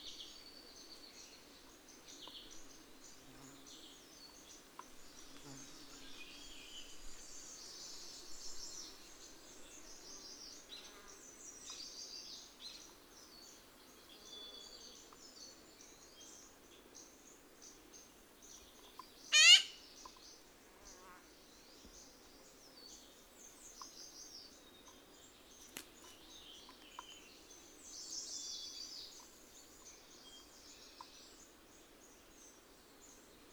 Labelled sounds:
Black-billed Magpie (Pica hudsonia)
- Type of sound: call